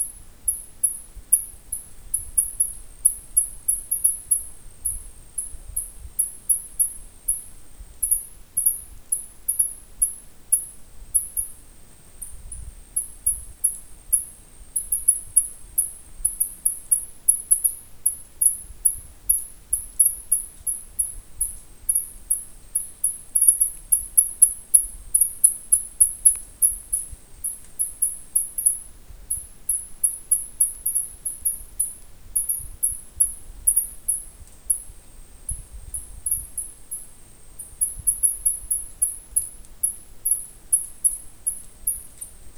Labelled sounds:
Chestnut-capped Brushfinch (Arremon brunneinucha)
- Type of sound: call